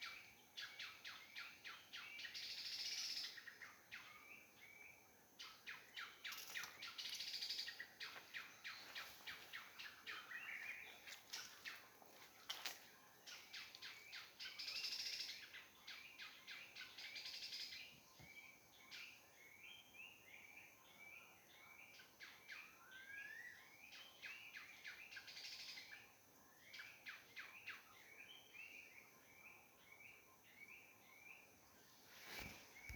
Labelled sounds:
Yellow-eyed Bristlebill (Bleda ugandae)